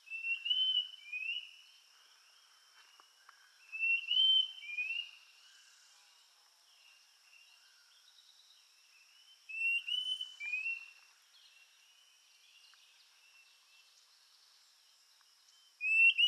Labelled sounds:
Greater Pewee (Contopus pertinax)